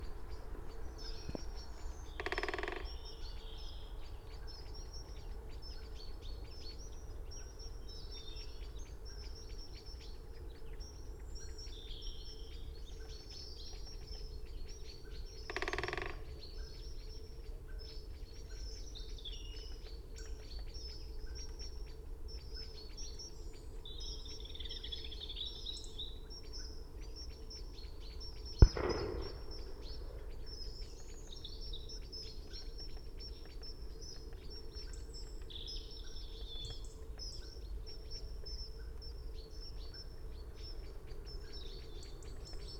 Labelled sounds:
Great Spotted Woodpecker (Dendrocopos major)
- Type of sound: drumming
- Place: Ryedale District (near West Lutton), North Yorkshire, England, United Kingdom
- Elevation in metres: 90
- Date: 2016-01-21 08:20